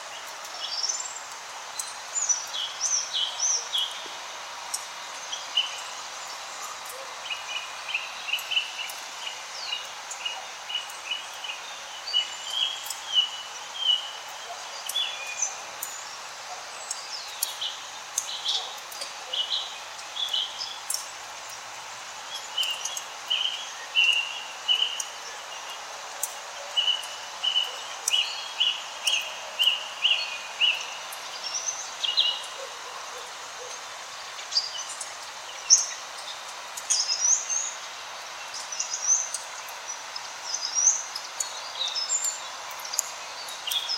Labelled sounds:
Song Thrush (Turdus philomelos)
- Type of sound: song